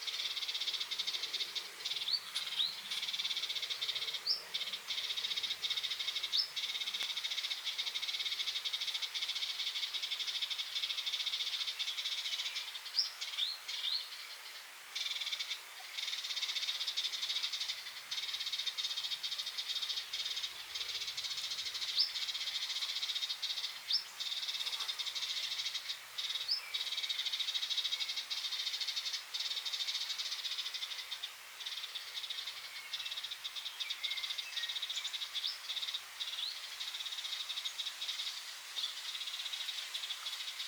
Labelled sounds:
Melodious Warbler (Hippolais polyglotta)
- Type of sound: alarm call